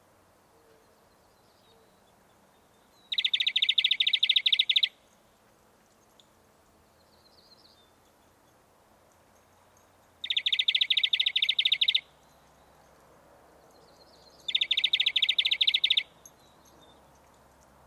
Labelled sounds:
Juniper Titmouse (Baeolophus ridgwayi)
- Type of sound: song